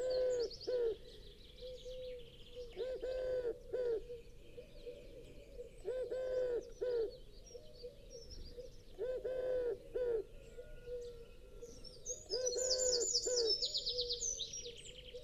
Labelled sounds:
Eurasian Collared Dove (Streptopelia decaocto)
- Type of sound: song